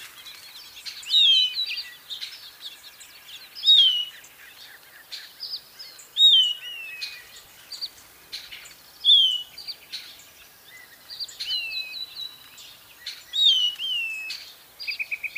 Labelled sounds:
Say's Phoebe (Sayornis saya)